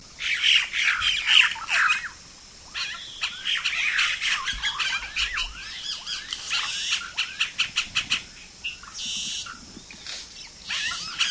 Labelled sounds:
Yellow-rumped Cacique (Cacicus cela)
- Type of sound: song
- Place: Cocha Cashu Biological Station, Manu National Park, Peru
- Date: 2004-12-01 07:00
- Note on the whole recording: 4 males, singing in front of 2 females, up in tree at colony site. Distance to observer: 7m. One of four cuts in collection